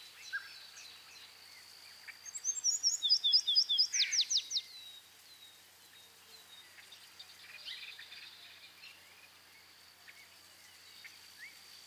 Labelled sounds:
Morelet's Seedeater (Sporophila morelleti)
- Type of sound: song